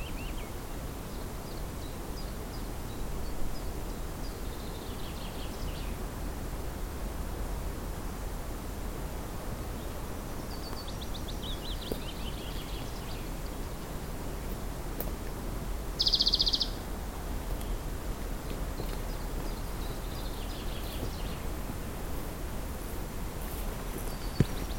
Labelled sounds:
Eastern Bonelli's Warbler (Phylloscopus orientalis)
- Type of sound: song